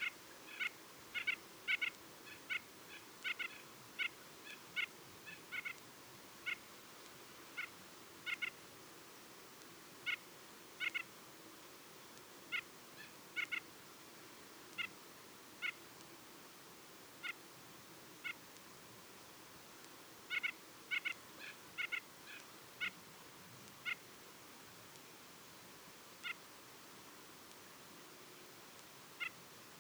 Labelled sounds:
White-breasted Nuthatch (Sitta carolinensis)
- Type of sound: call